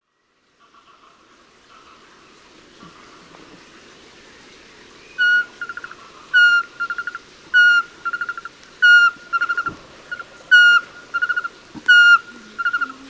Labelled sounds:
Eurasian Pygmy Owl (Glaucidium passerinum)
- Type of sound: song
- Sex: male
- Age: adult
- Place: Fräkenkärrets NR, Nyköping Municipality, Södermanlands län, Sweden
- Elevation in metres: 40
- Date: 2020-03-27 18:40
- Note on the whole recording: Excited song from a male. A female responded further away and the male didn't take any specific behaviour when it was heard